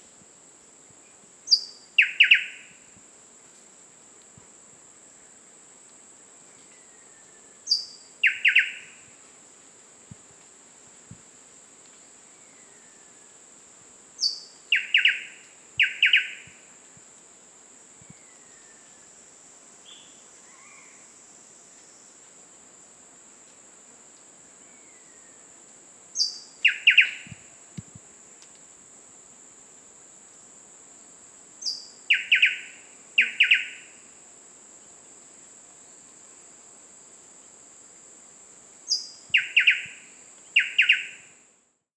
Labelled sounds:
Buff-breasted Wren (Cantorchilus leucotis)
- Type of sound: call
- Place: Reserva Natural Palmarí, Rio Javarí, AM, Brazil
- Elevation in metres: 80
- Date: 2018-08-17 08:30